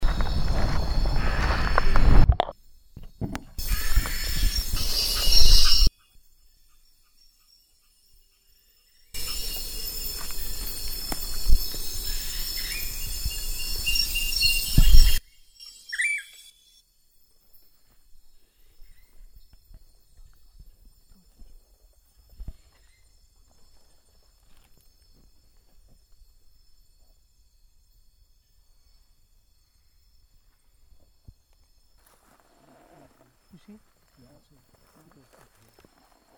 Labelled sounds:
Wallace's Owlet-nightjar (Aegotheles wallacii)
- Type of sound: song
- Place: Ekame Lodge, Elevala River, not far from Kiunga, Western Province, Papua New Guinea
- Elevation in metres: 40
- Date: 2018-06-14 22:00
- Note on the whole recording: Poor recording showing both the typical call and a harsh growling sound uttered several times